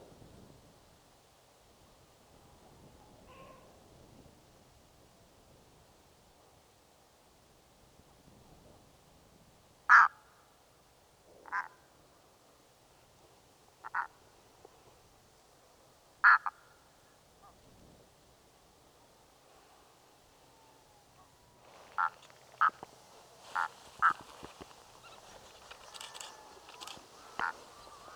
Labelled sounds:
Red-throated Loon (Gavia stellata)